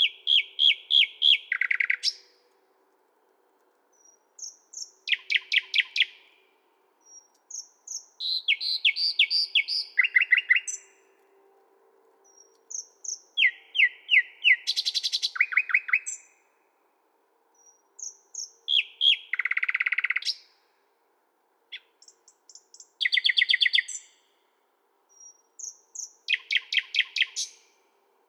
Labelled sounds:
Common Nightingale (Luscinia megarhynchos)
- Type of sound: song